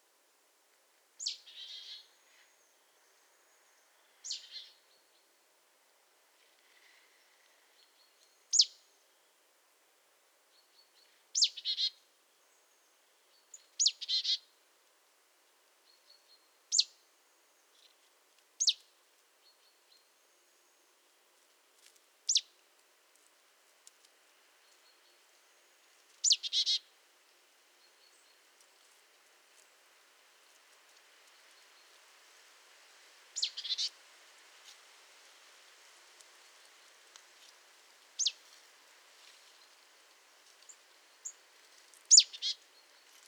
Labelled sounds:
Marsh Tit (Poecile palustris)
- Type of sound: call